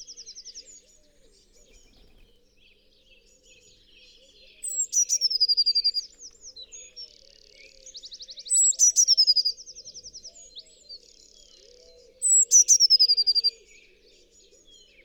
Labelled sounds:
Eurasian Blue Tit (Cyanistes caeruleus)
- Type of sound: song